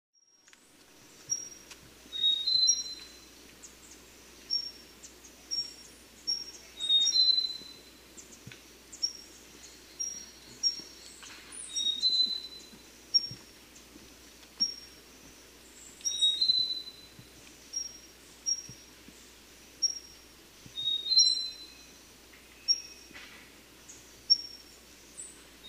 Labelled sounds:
Slaty-backed Nightingale-Thrush (Catharus fuscater)
- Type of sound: song
- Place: Chamicero del Perijá Proaves Reserve, Cesar, Colombia
- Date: 2021-11-10 16:00